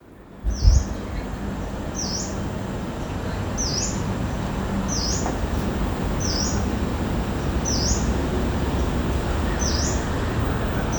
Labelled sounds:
Yellow-browed Warbler (Phylloscopus inornatus)
- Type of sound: call
- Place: Mount Faber Park, Singapore
- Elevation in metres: 100
- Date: 2021-02-05 17:30